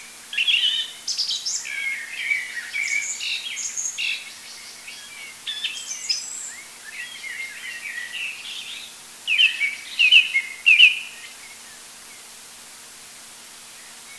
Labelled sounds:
Song Thrush (Turdus philomelos)
- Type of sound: song